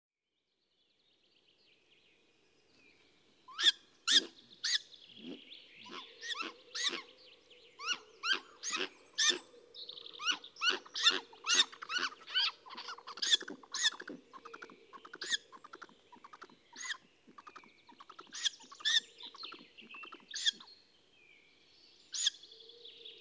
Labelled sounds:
Great Grey Owl (Strix nebulosa)
- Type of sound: begging call, call
- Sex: female, male
- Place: Västra Götalands län, Sweden
- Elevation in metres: 90
- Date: 2017-05-23 19:55
- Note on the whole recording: Begging call of female on nest and contact call of male on nest. Recorded with deployed microphone